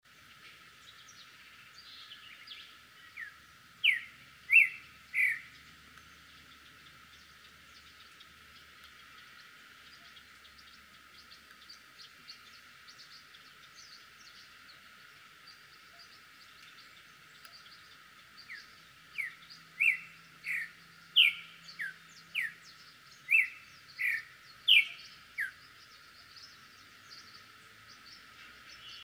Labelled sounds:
Streaked Saltator (Saltator striatipectus)
- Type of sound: song
- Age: adult
- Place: Fusagasugá, Cundinamarca, Barrio Manila, Colombia
- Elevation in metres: 1699
- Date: 2019-04-09 12:25